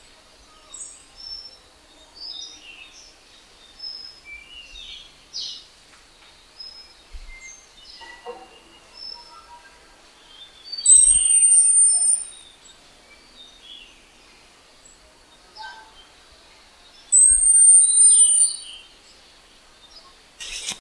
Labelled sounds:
Timor Stubtail (Urosphena subulata)
- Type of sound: song